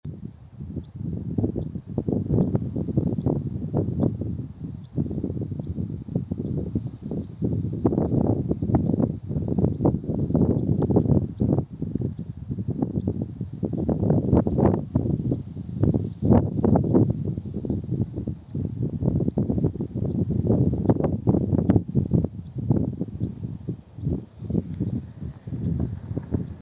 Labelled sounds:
Zitting Cisticola (Cisticola juncidis)
- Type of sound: call
- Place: Cabo Peñas, Asturias, Principado de Asturias, Spain
- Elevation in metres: 70
- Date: 2020-07-02 16:57